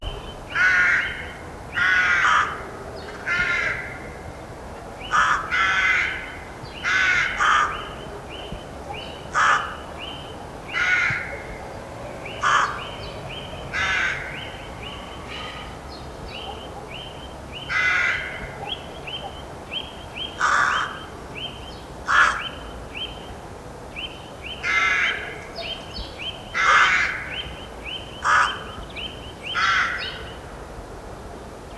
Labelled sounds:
Rook (Corvus frugilegus)
- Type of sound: call
- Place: Târgu Mureș, Municipiul Târgu - Mureș, Județul Mureș, Romania
- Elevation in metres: 320
- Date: 2022-03-24 06:21